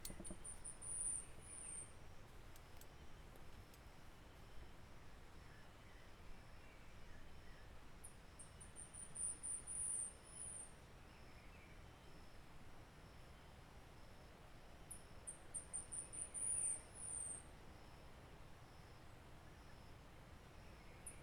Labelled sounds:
Pectoral Sparrow (Arremon taciturnus)
- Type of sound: song
- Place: Tangará da Serra, Campo Novo do Parecis, Mato Grosso, Brazil
- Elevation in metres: 300
- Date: 2015-10-07 07:00